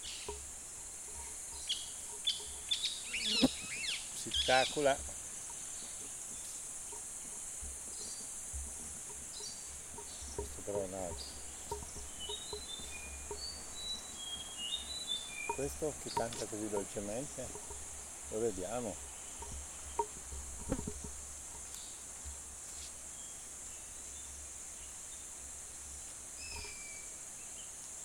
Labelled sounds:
Rose-ringed Parakeet (Psittacula krameri)
- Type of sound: call
- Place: Karfiguela, Burkina Faso
- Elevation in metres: 280
- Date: 2010-02-15 17:30